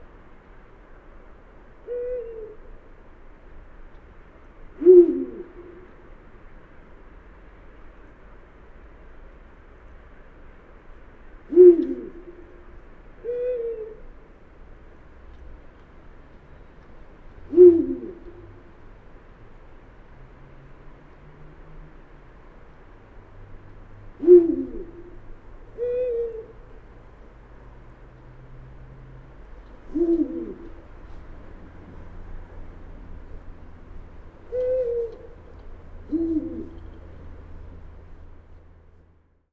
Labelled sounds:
Eurasian Eagle-Owl (Bubo bubo)
- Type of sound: song